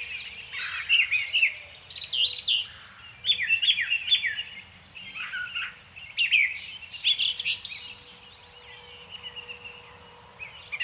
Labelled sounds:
Brown Thrasher (Toxostoma rufum)
- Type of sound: song